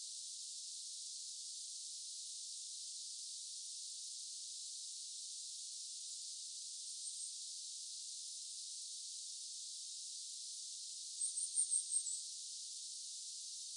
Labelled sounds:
Goldcrest (Regulus regulus)
- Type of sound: call